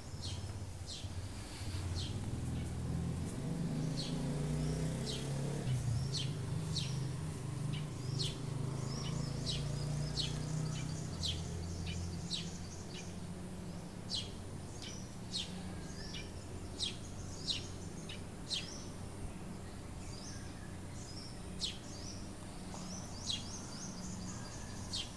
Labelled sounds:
Eurasian Tree Sparrow (Passer montanus)